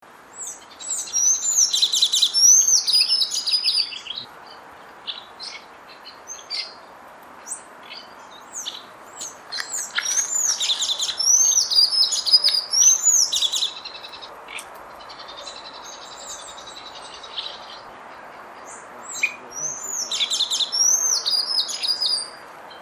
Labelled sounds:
Sayaca Tanager (Thraupis sayaca)
- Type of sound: song
- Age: adult
- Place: Parque Estadual Altamiro de Moura Pacheco, Goianápolis, Goiás, Brazil
- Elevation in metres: 800
- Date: 2022-08-19 7:23